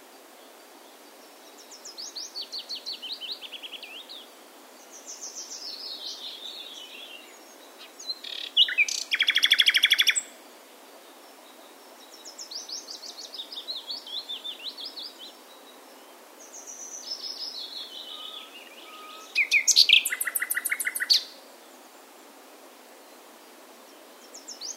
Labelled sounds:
Common Nightingale (Luscinia megarhynchos)
- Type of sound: song